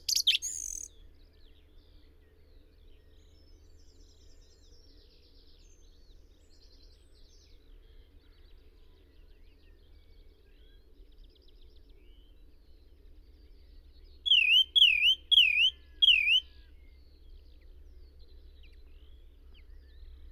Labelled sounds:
Song Thrush (Turdus philomelos)
- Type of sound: song